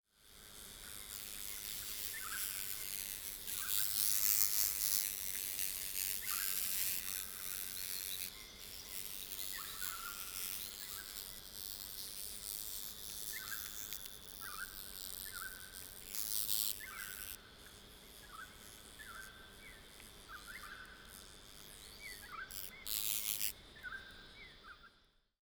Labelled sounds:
Froggatt's buzzer (Froggattina australis)
- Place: Coorongooba campground, Wollemi NP, New South Wales, Australia
- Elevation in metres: 280
- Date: 2019-03-04 10:00